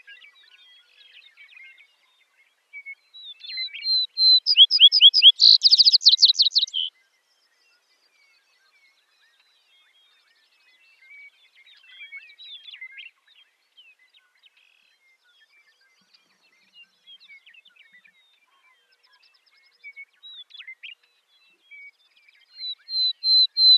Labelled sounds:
Vesper Sparrow (Pooecetes gramineus)
- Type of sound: song